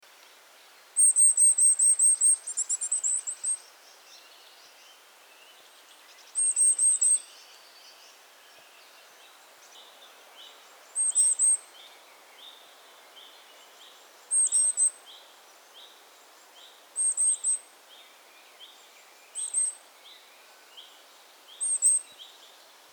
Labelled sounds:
Coal Tit (Periparus ater)
- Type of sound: call
- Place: Dwingelderveld, Drenthe, Netherlands
- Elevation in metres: 5
- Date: 2009-04-04